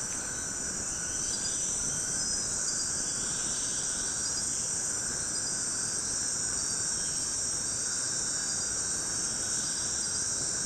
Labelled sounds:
Foothill Screech Owl (Megascops roraimae)
- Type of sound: song